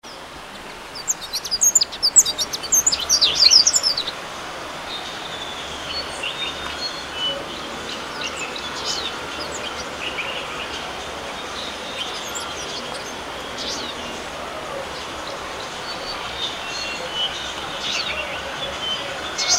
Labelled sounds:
Reichenbach's Sunbird (Anabathmis reichenbachii)
- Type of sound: song
- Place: Limbe Botanical Garden, Limbe, Cameroon
- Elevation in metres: 0
- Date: 2012-03-07
- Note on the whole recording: Singing from palm in the grounds